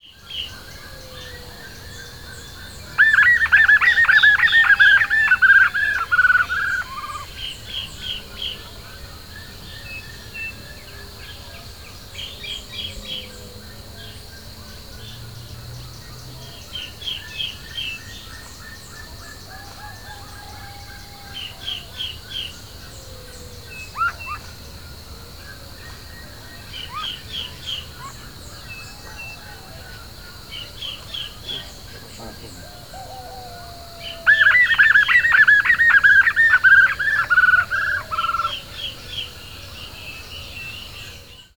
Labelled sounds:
White-eared Puffbird (Nystalus chacuru)
- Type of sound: song
- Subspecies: chacuru
- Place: Brejo da tesoura-do-brejo, Ipeúna, São Paulo, Brazil
- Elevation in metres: 650
- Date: 2019-09-15 06:58